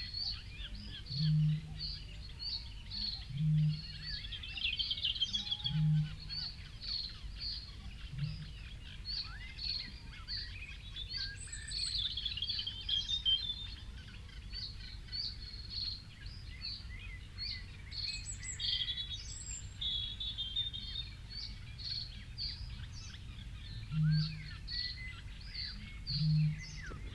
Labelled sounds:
Eurasian Bittern (Botaurus stellaris)
- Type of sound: song